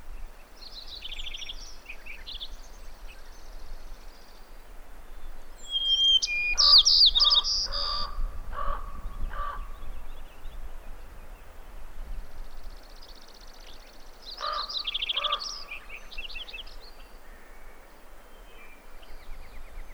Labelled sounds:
White-crowned Sparrow (Zonotrichia leucophrys)
- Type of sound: song